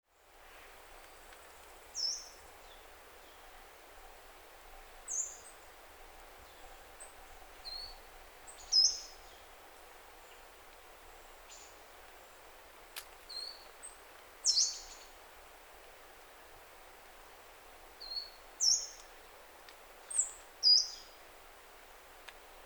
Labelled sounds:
Coal Tit (Periparus ater)
- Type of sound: call
- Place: Gmina Iłowo-Osada (near Iłowo-Osada), działdowski, warmińsko-mazurskie, Poland
- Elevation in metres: 150
- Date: 2016-09-25 11:00